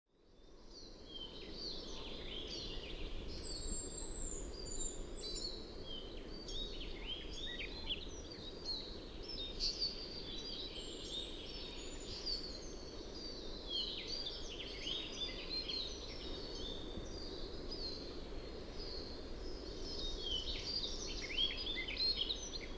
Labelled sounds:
Rustic Bunting (Emberiza rustica)
- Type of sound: song
- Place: Boden Municipality, Norrbottens län, Sweden
- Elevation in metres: 110
- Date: 2019-05-20 15:10